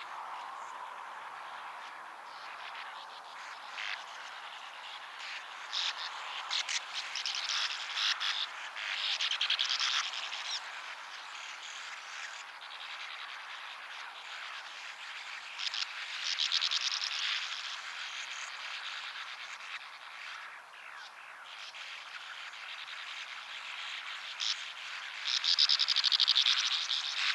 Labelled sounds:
Sand Martin (Riparia riparia)